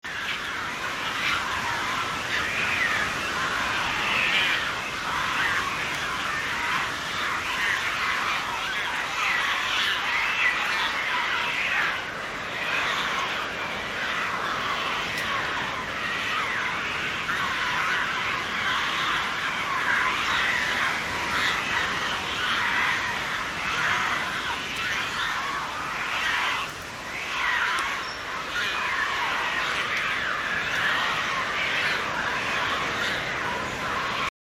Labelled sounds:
Brown Pelican (Pelecanus occidentalis)
- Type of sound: call
- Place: Pearl Islands - Panama, Panama
- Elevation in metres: 60
- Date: 2013-04-18 09:30
- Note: calls of dozen of chicks at the nest colony of Isla San Telmo